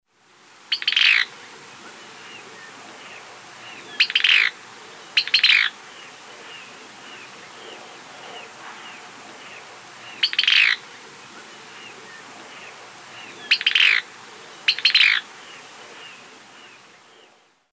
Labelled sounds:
Rufous-crowned Tody-Flycatcher (Poecilotriccus ruficeps)
- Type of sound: song
- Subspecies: rufigenis
- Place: Pichincha: Pululahua, Ecuador
- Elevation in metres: 2600
- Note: Looped once. Moore et al. 2013: Bird Sounds of Ecuador DVD